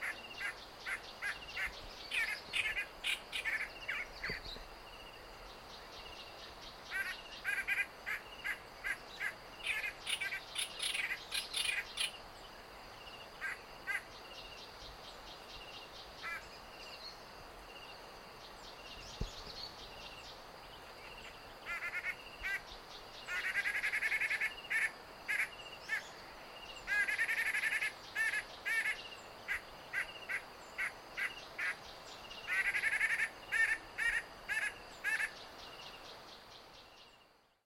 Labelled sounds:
Terrestrial Brownbul (Phyllastrephus terrestris)
- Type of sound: call